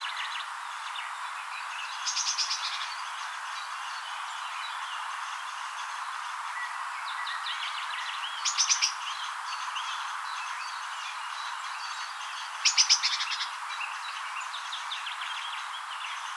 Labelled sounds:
Great Tit (Parus major)
- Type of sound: call
- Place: Augsburg, Stadtwald, near Lech km: 49, 6, Germany
- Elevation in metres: 500
- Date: 2014-06-18 08:00